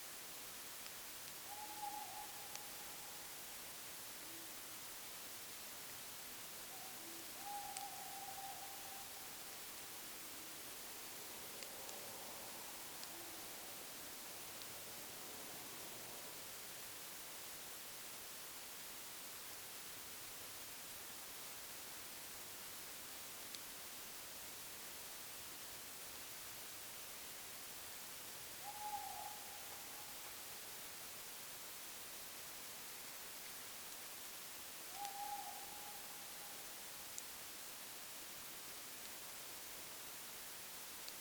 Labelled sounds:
Tawny Owl (Strix aluco)
- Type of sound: song